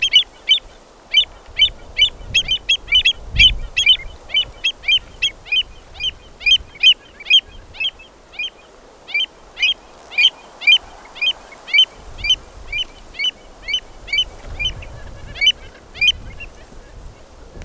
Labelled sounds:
American Avocet (Recurvirostra americana)
- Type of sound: call
- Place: Willcox ponds, Cochise County, Arizona, United States
- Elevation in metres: 1300
- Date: 2016-05-21 12:00